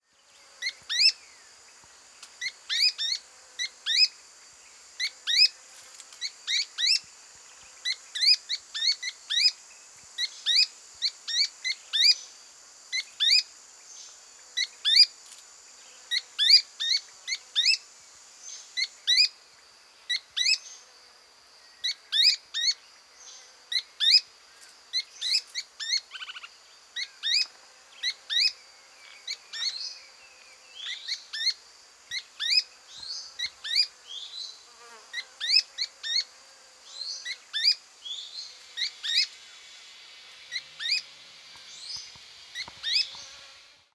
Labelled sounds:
Azara's Spinetail (Synallaxis azarae)
- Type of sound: song
- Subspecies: superciliosa
- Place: Calilegua National Park, Jujuy, Argentina
- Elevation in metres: 850
- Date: 2017-11-15 18:30